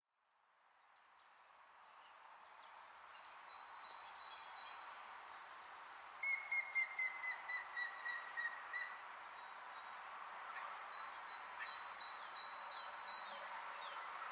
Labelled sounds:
Grey-headed Woodpecker (Picus canus)
- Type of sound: call, song
- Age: adult
- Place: Hägendorf, Olten, Solothurn, Switzerland
- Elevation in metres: 600
- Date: 2024-02-18 09:54